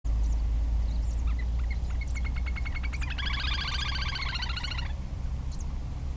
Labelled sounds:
Little Grebe (Tachybaptus ruficollis)
- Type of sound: call
- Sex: female, male
- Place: doñana visitable, sevilla, andalucía, Spain
- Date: 2017-03-20
- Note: Dúo de pareja. grabado en un canal con sus orillas cubiertas de vegetación densa